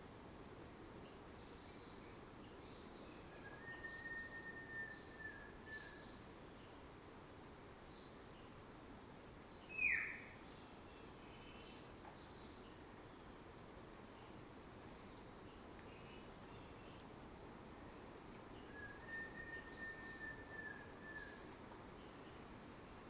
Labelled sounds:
Streak-chested Antpitta (Hylopezus perspicillatus)
- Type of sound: song